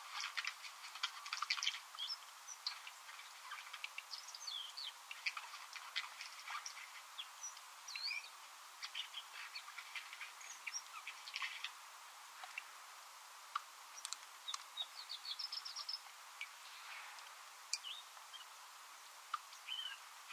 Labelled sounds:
Black Redstart (Phoenicurus ochruros)
- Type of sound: subsong